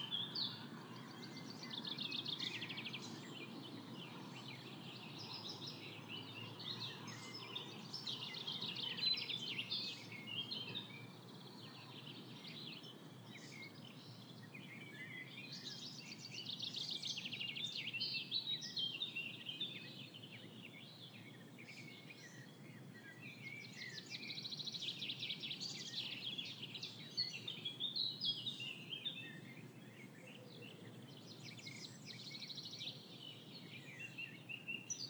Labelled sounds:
Eurasian Blackcap (Sylvia atricapilla)